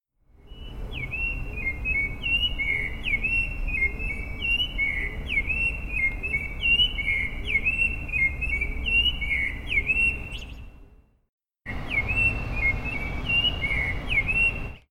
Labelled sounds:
Rufous-bellied Thrush (Turdus rufiventris)
- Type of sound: song
- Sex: male, uncertain
- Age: adult
- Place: AAF, Comuna 1, Buenos Aires, Argentina
- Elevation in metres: 30
- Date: 2020-10-28 05:30